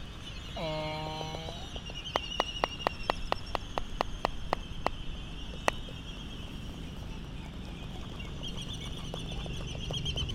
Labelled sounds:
Laysan Albatross (Phoebastria immutabilis)